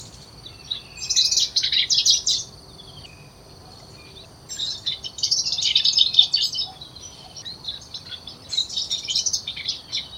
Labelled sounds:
Asian Brown Flycatcher (Muscicapa dauurica)
- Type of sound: call
- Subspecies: dauurica
- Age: adult
- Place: Kinta District (near Tambun), Negeri Perak, Malaysia
- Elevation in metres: 60
- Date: 2019-10-30 07:30
- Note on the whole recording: I saw three of these migrant Asian Brown Flycatchers in conflict in the early morning. I first heard the birds making loud calls. They were located 3-5 meters apart on high trees. Intermittently one would chase the other off the perch. They exhibited aggressive physical conflict with beaking. The conflict I observed lasted from 7.30-7.50am and continued even after I moved on. Wells (2007) notes that “freshly arrived stagers and winterers interact aggressively, with much chasing an vocalising until they settle into exclusive spaces ..”